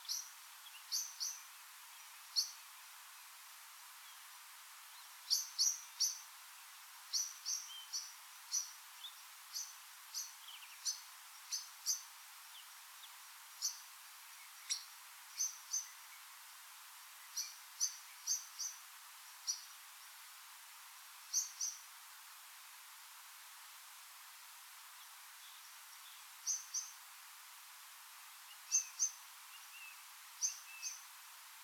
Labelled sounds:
Common Blackbird (Turdus merula)